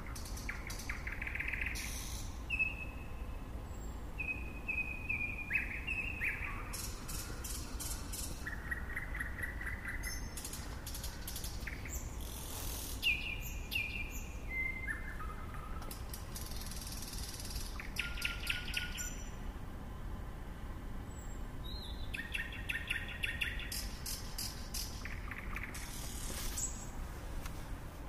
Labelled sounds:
Thrush Nightingale (Luscinia luscinia)
- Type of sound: song